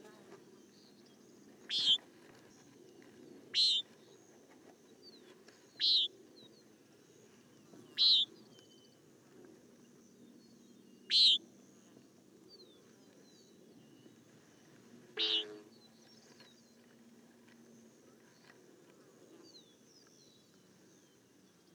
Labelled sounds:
Common Nighthawk (Chordeiles minor)
- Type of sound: call